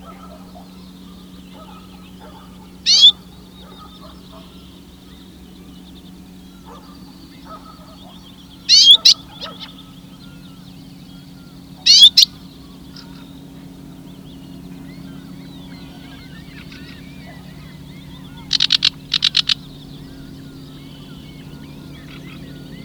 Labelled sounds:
Sedge Warbler (Acrocephalus schoenobaenus)